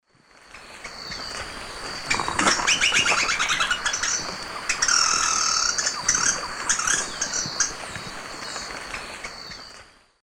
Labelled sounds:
Black-and-white Tody-Flycatcher (Poecilotriccus capitalis)
- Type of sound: call, song
- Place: Napo: 3 km NW Guagua Sumaco, Ecuador
- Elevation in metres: 1260
- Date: 1998-08-05